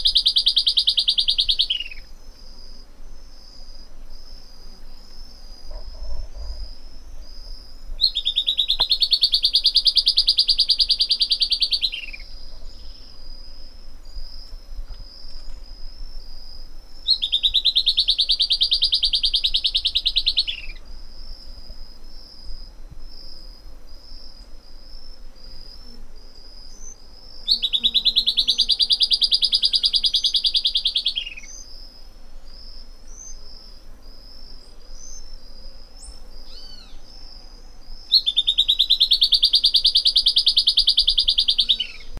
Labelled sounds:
Silvered Antbird (Sclateria naevia)
- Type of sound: song